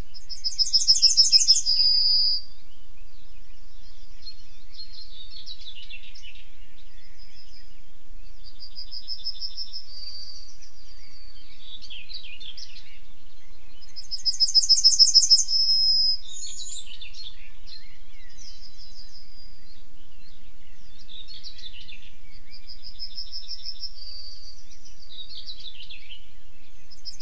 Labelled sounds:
Yellowhammer (Emberiza citrinella)
- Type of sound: song